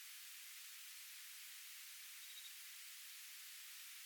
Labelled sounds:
Snow Bunting (Plectrophenax nivalis)
- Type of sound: call, flight call, nocturnal flight call
- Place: Uppsala, Sweden
- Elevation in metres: 10
- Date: 2022-03-15 01:38